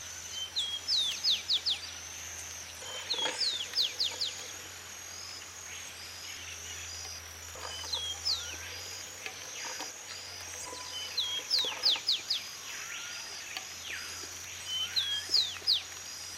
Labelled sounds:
Rufous-collared Sparrow (Zonotrichia capensis)
- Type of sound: song
- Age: adult
- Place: Sítio Araras, Cláudia, Mato Grosso, Brazil
- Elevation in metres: 340
- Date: 2023-02-20 10:24
- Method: in the hand